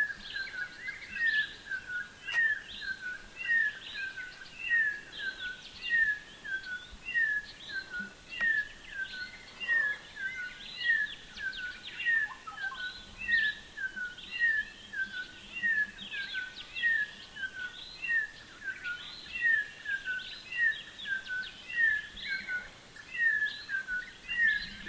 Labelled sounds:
Chorister Robin-Chat (Cossypha dichroa)
- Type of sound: call
- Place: Port Alfred, Western District, Eastern Cape, South Africa
- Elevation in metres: 120
- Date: 2016-05-21 06:30
- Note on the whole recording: Bird seen in a thick tree calling first single notes and then it changes into a three syllable call